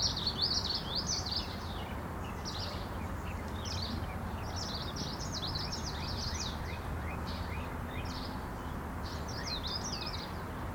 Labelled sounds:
Two-barred Warbler (Phylloscopus plumbeitarsus)